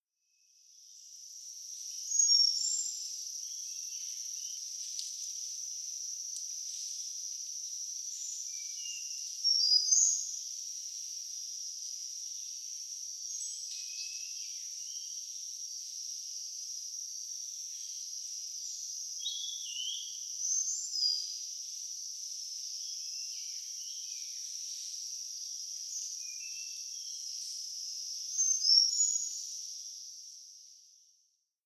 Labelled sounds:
Rufous-chested Flycatcher (Ficedula dumetoria)
- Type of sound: song
- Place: nr. Lesan Protection Forest, Kabupaten Berau, Kalimantan Timur, Indonesia
- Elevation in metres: 90
- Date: 2019-07-18 08:30